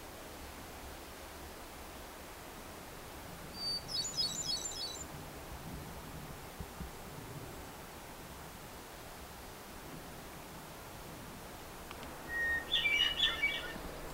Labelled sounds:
Hermit Thrush (Catharus guttatus)
- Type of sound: song